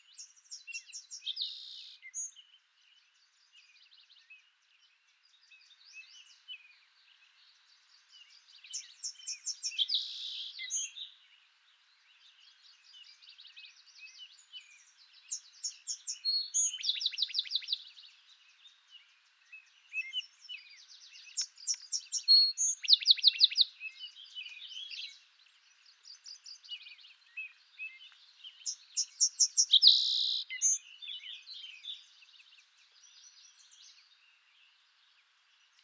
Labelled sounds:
Song Sparrow (Melospiza melodia)
- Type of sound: song